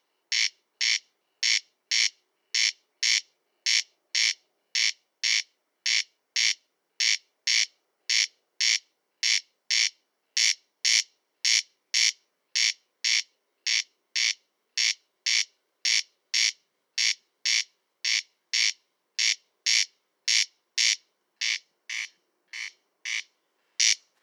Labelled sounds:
Corn Crake (Crex crex)
- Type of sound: song